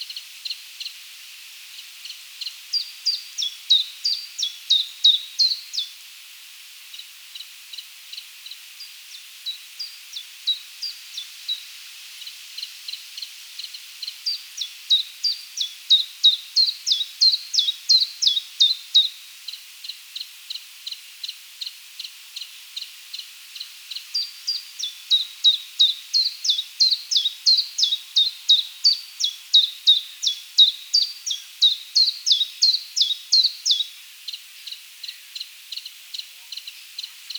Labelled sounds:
Common Chiffchaff (Phylloscopus collybita)
- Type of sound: song